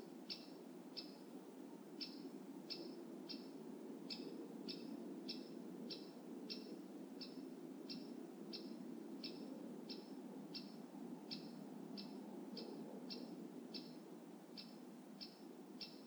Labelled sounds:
Great Spotted Woodpecker (Dendrocopos major)
- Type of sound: alarm call